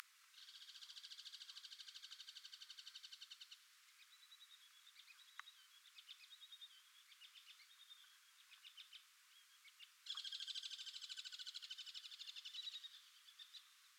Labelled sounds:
Grey-headed Kingfisher (Halcyon leucocephala)
- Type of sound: call
- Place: Cancelo, Santa Cruz, Cape Verde
- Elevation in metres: 10
- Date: 2022-04-11 14:30